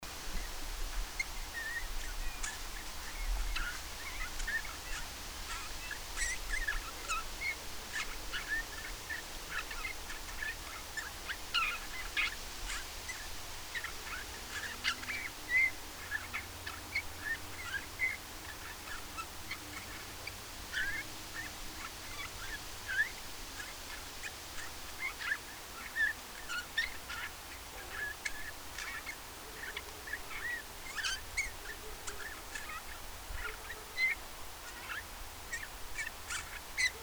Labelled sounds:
Eurasian Bullfinch (Pyrrhula pyrrhula)
- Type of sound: song, subsong
- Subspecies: pyrrhula
- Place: Łomianki (near Łomianki Dolne), Warsaw West County, Masovian Voivodeship, Poland
- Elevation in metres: 80
- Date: 2013-03-05 15:00